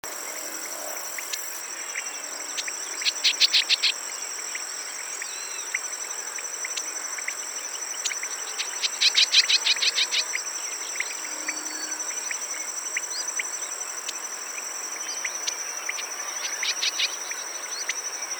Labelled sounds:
Lesser Grass Finch (Emberizoides ypiranganus)
- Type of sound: song
- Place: Sao Jose dos Pinhais, Brazil
- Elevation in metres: 900
- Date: 2002-12-01 17:50
- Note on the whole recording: grassland and marsh - sigle bird perched on stem of grass